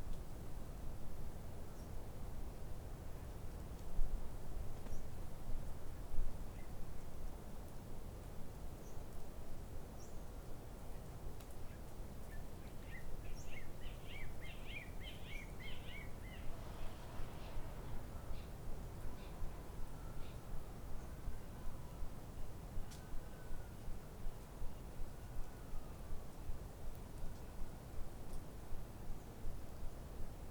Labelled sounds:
Chatham Snipe (Coenocorypha pusilla)